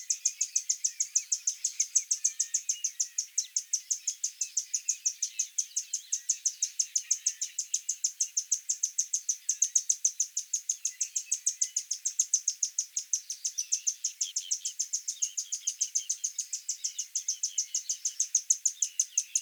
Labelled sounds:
Verdin (Auriparus flaviceps)
- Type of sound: call